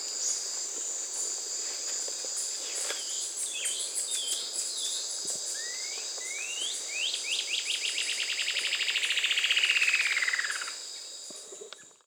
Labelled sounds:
Cinereous Antshrike (Thamnomanes caesius)
- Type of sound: song